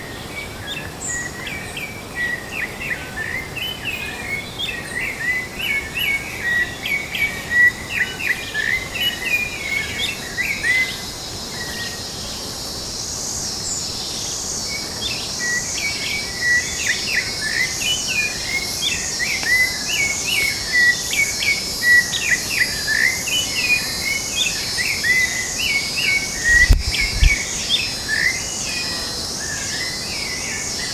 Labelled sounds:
Rufous-bellied Thrush (Turdus rufiventris)
- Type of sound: song
- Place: PP Urugua-i, Misiones, Argentina
- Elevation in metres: 320
- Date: 2018-12-02 11:00